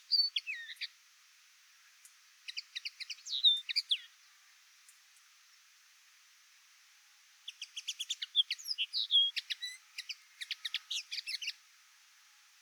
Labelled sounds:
Common Linnet (Linaria cannabina)
- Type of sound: song